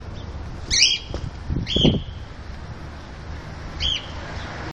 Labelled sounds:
Cockatiel (Nymphicus hollandicus)
- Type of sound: call
- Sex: male
- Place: sevilla, andalucía, Spain
- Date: 2015-05-05
- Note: Recorded for my friend Carlos with a movile. The bird was on the top of a tree. Esta ninfa fue grabada por mi amigo Carlos con su móvil. En este caso se veía claramente que era un escape pues estaba desorientada pero días antes otro amigo vio en otra zona de Sevilla otro ejemplar que parecía más espavilado recogiendo hierba como para anidar. De vez en cuando hay citas esporádicas de la especie en esta ciudad, y tal vez en algunos casos lleguen a adaptarse a la libertad